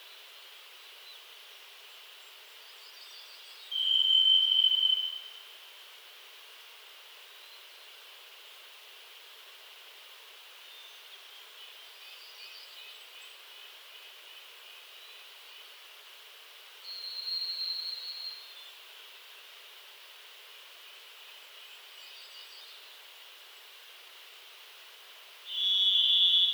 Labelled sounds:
Varied Thrush (Ixoreus naevius)
- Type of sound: song